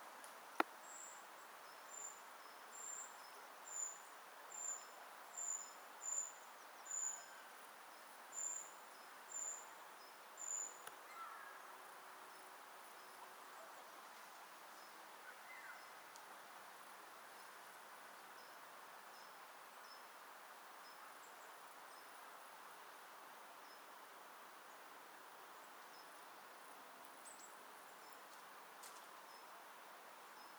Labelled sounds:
Eurasian Treecreeper (Certhia familiaris)
- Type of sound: call